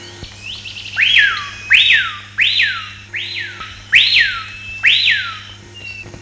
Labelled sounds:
Screaming Piha (Lipaugus vociferans)
- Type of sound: song
- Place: Cocha Cashu Biological Station, Manu National Park, Peru
- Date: 2001-09-06
- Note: song 2. Habitat: Evergreen lowland forest, Flood plain forest. Ref: CC6A308